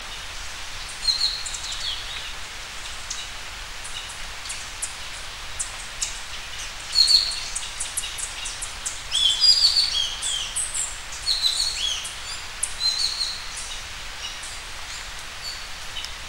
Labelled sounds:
Red-billed Pied Tanager (Lamprospiza melanoleuca)